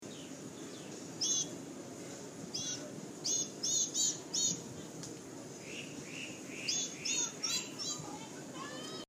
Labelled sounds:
Cardinal Myzomela (Myzomela cardinalis)
- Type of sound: call
- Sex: male
- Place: Nuuuli, Ituau, Eastern, United States
- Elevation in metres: 0
- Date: 2015-11-07 10:00
- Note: Calling from about 25' up a coconut palm